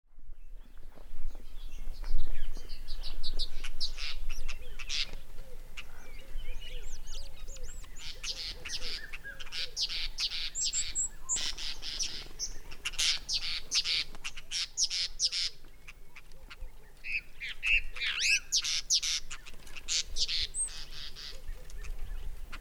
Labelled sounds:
Southern Black Tit (Melaniparus niger)
- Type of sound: call
- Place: Monk's Cowl, Drakensberg, KwaZulu-Natal, South Africa
- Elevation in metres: 1500
- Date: 2015-11-23 06:00
- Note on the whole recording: A pair of adults with 2 juveniles moving around in a pocket of trees in the camp at Monk's Cowl. Also wing flapping noises